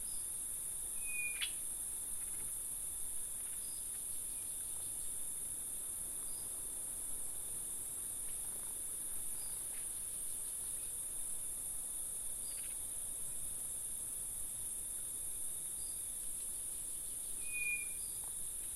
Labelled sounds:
Rwenzori Batis (Batis diops)
- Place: Bufumbira (near Bwanjebe), Wilaya ya Kisoro, Mkoa wa Magharibi, Uganda
- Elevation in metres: 2500
- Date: 2005-11-23 10:30
- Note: No modification. On the slopes of Mt. Sabinyo, but no exact coordinates